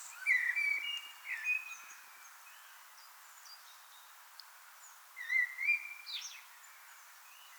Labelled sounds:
Common Blackbird (Turdus merula)
- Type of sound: dawn song, song
- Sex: male
- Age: adult
- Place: Dresden, Sachsen, Germany
- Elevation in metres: 110
- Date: 2022-02-26 17:35